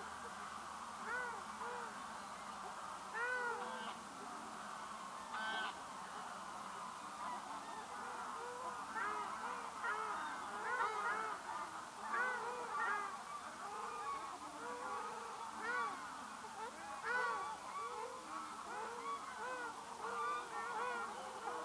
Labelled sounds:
Ruddy Shelduck (Tadorna ferruginea)
- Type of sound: call